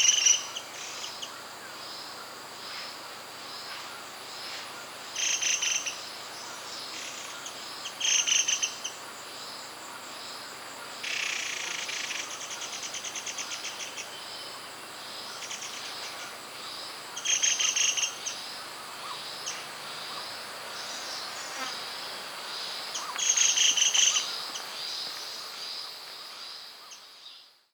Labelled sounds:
Dark-backed Sibia (Heterophasia melanoleuca)
- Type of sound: call